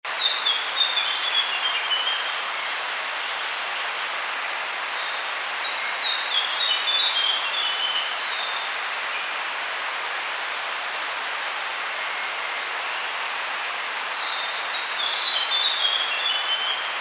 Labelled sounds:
Sharpe's Akalat (Sheppardia sharpei)
- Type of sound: song
- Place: Ndundulu, Udzungwa Mts, Iringa Region, Tanzania
- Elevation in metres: 1520
- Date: 1991-07-29 07:00